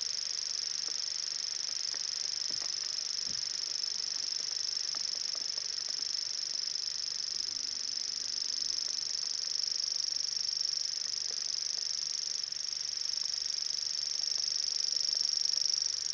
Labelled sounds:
Common Grasshopper Warbler (Locustella naevia)
- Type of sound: song